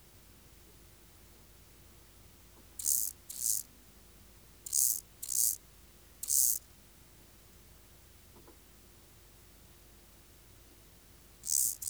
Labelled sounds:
Mottled Grasshopper (Myrmeleotettix maculatus)
- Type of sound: calling song